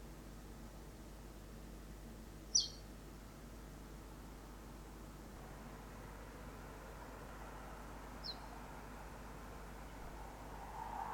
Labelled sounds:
Ortolan Bunting (Emberiza hortulana)
- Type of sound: nocturnal flight call
- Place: Moeskroen, Henegouwen, Waals Gewest, Belgium
- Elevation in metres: 40
- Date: 2020-09-07 00:30